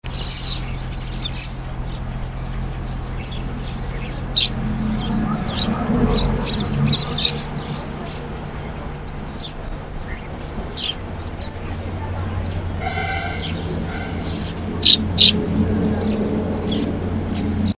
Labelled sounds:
Bank Myna (Acridotheres ginginianus)
- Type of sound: call
- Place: Delhi/Jaipur rd, Rajastan, India
- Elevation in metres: 200
- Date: 2011-03-07
- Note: Common around all the toll booths and roadside stops